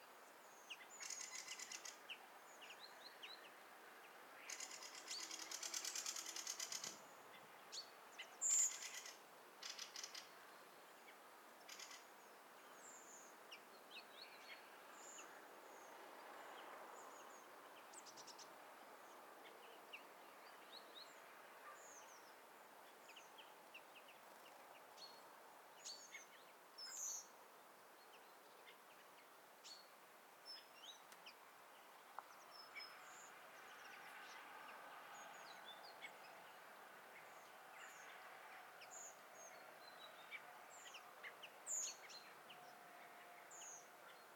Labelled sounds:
Mistle Thrush (Turdus viscivorus)